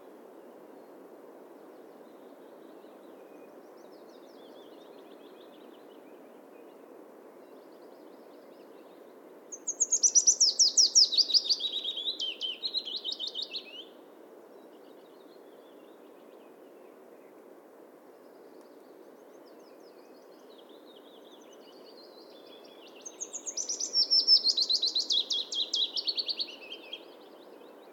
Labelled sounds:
Willow Warbler (Phylloscopus trochilus)
- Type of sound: song